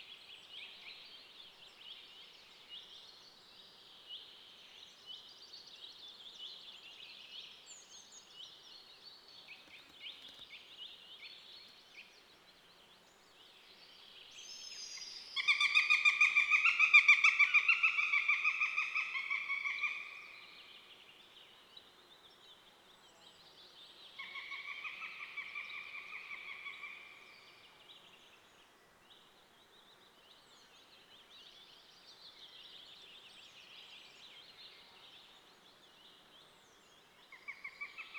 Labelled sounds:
Northern Goshawk (Accipiter gentilis)
- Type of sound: call